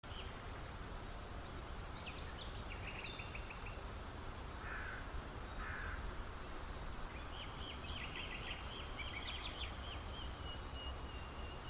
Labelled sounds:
Short-toed Treecreeper (Certhia brachydactyla)
- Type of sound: song
- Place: Benevento, Provincia di Benevento, Campania, Italy
- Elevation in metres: 110
- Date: 2015-04-18 07:00
- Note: I would like to know what species is singing at the beginning and at the end of the registration made on a river bank (cultivated pine, shrub, Populus and Salix)